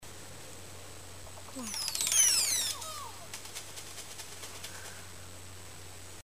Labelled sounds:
Crested Oropendola (Psarocolius decumanus)
- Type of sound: song
- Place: Fz. Xaraés, Miranda, MS, Brazil
- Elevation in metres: 90
- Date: 2009-09-29